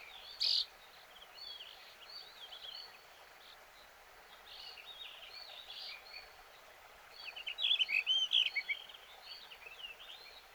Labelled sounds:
Blue Rock Thrush (Monticola solitarius)